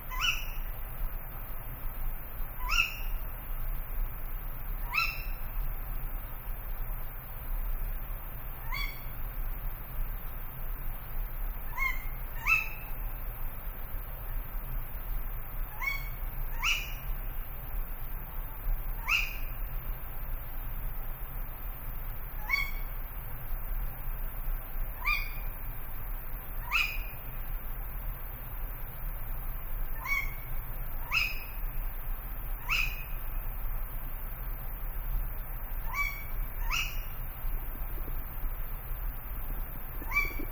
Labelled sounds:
Tawny Owl (Strix aluco)